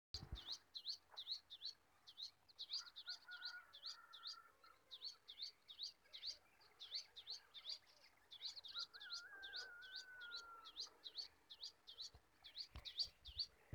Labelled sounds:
Variable Sunbird (Cinnyris venustus)
- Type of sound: song
- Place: kwakilusu, oloitoktok, Kenya
- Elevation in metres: 1400
- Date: 2017-06-12 07:01